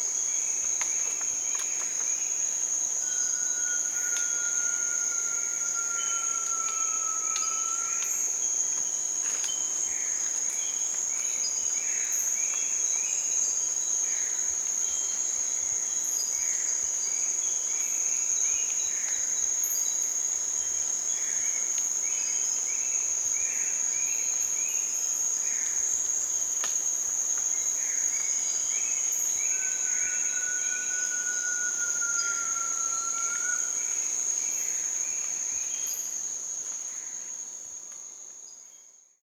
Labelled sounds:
White-winged Potoo (Nyctibius leucopterus)